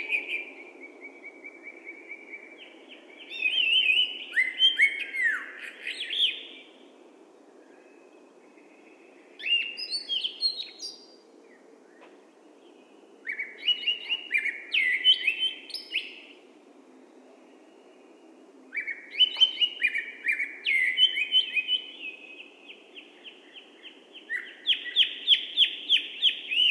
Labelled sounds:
Chinese Blackbird (Turdus mandarinus)
- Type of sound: dawn song